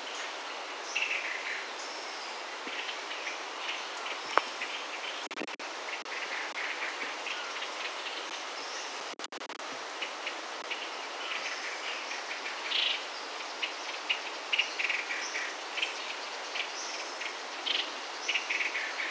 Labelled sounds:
Placid Greenbul (Phyllastrephus placidus)
- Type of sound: call